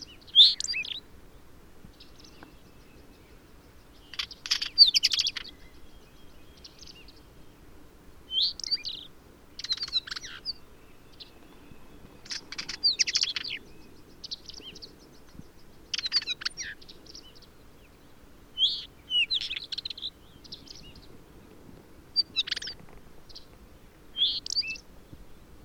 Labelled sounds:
Northern Wheatear (Oenanthe oenanthe)
- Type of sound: song